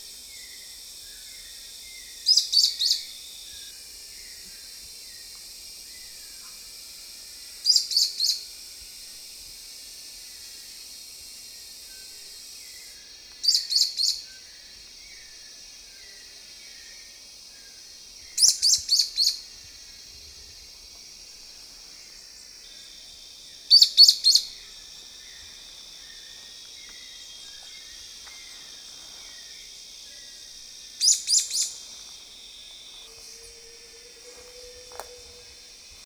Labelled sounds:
Black-billed Scythebill (Campylorhamphus falcularius)
- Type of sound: call